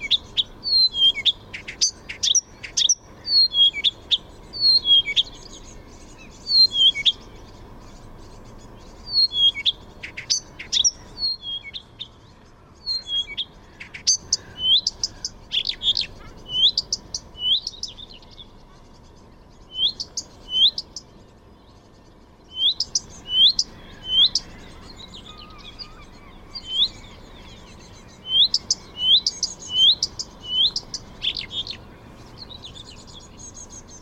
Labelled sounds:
Blyth's Reed Warbler (Acrocephalus dumetorum)
- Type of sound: song